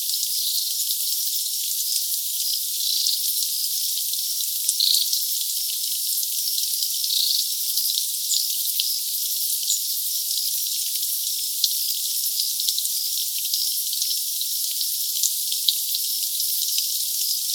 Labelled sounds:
Cinnamon Bracken Warbler (Bradypterus cinnamomeus)
- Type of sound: call
- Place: Rock wall, Chita Forest, southern Udzungwa Scarp (btw Funo and Suni camps), Tanzania
- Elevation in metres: 1348
- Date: 2019-07-09 12:58